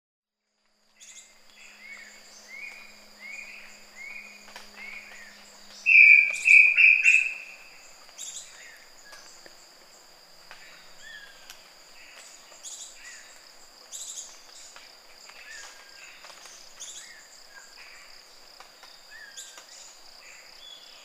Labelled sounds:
Brown Tinamou (Crypturellus obsoletus)
- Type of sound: song
- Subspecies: obsoletus
- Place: Estrada dos tucanos, Paraibuna, São Paulo, Brazil
- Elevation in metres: 800
- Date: 2014-03-30 07:00